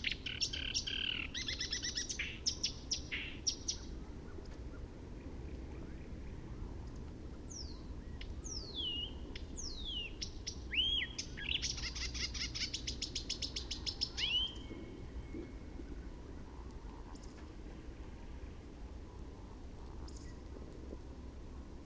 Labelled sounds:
Marsh Warbler (Acrocephalus palustris)
- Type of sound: song